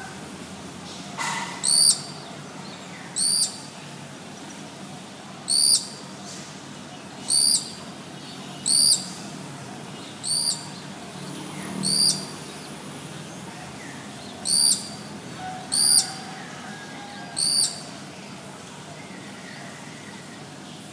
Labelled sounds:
Sunset Lorikeet (Trichoglossus forsteni)
- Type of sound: call